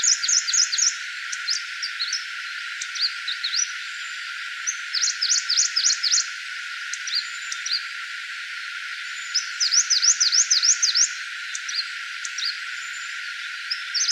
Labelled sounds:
Claudia's Leaf Warbler (Phylloscopus claudiae)
- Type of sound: song